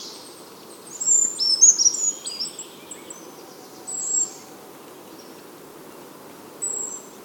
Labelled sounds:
Brown Creeper (Certhia americana)
- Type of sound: song
- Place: Olympia, Thurston County, Washington, United States
- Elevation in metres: 20
- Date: 2019-05-01 07:59
- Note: Mature stand of Doug fir, hemlock and cedar. Same individual as XC473425. Normalized to -3 dB